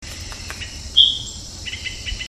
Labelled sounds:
Wood Thrush (Hylocichla mustelina)
- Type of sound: call
- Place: Congaree NP, SC, United States
- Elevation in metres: 30
- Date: 2006-10-03 09:30
- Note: similar to nocturnal flight call